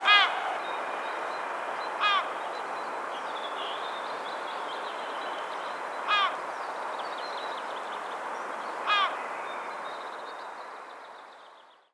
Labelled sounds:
Lesser Black-backed Gull (Larus fuscus)
- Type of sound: call
- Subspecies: fuscus
- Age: adult
- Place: Puotila, Helsinki, Uusimaa, Finland
- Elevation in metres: 0
- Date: 2021-04-12 08:30
- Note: "Ao" calls from a flying bird. Second, softer call tripled as there was disturbing metro noice in the background